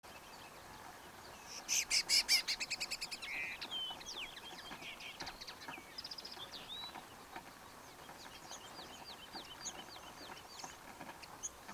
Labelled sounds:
Common Linnet (Linaria cannabina)
- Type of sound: song
- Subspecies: bella
- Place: Büzeyir, Lerik, Ardabil Province, Azerbaijan
- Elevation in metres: 1500
- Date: 2019-04-12 06:30